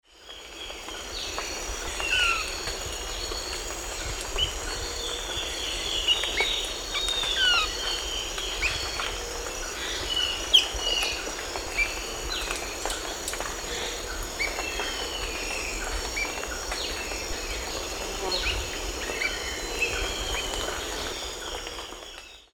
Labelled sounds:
White-flanked Antwren (Myrmotherula axillaris)
- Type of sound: call
- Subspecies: albigula
- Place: Esmeraldas: Playa de Oro, village and vicinity, Río Santiago, Ecuador
- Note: Moore et al. 2013: Bird Sounds of Ecuador DVD Pair foraging